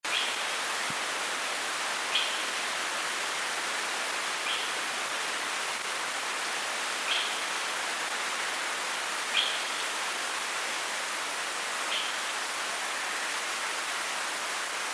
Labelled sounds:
African Goshawk (Accipiter tachiro)
- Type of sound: flight call
- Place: Ndundulu, Udzungwa Mts, Iringa Region, Tanzania
- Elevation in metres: 1720
- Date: 1991-08-05 06:34
- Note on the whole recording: This is a display call - the bird is rising from the night rest in the forest then begins to circle high above the forest canopy giving this call. Often the call starts while the bird is sitting on the branch then it flies of circling higher and higher giving this call